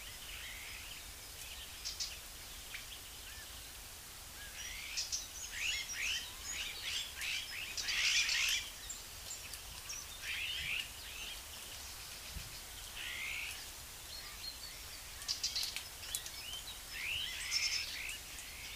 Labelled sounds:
Iberian Magpie (Cyanopica cooki)
- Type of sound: call